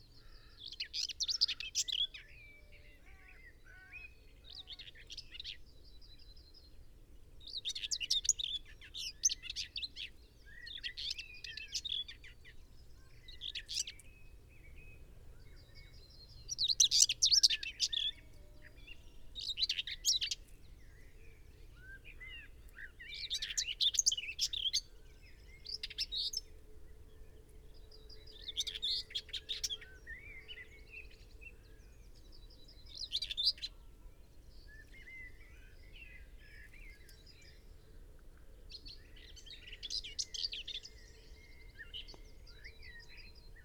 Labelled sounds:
Lesser Whitethroat (Curruca curruca)
- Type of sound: song